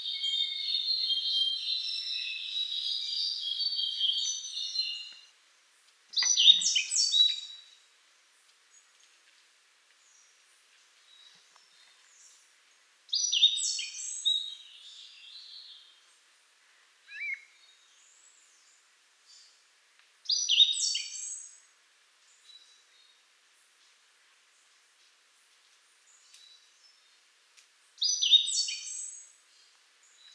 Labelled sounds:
Orange-billed Nightingale-Thrush (Catharus aurantiirostris)
- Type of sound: song